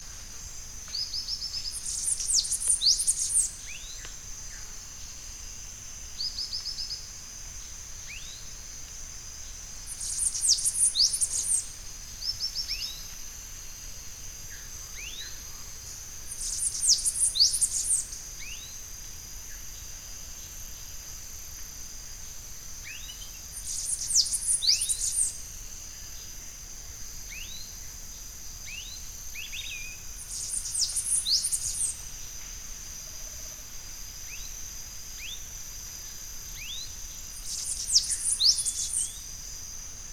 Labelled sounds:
Bananaquit (Coereba flaveola)